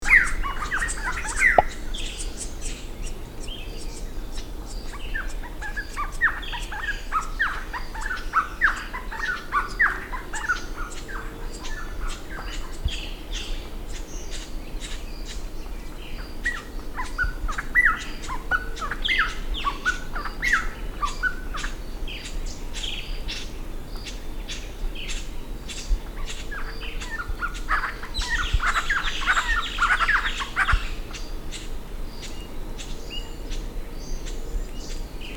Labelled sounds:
Rufous-backed Wren (Campylorhynchus capistratus)
- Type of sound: song
- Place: Guanacaste, Costa Rica
- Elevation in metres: 10
- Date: 2014-07-28 06:00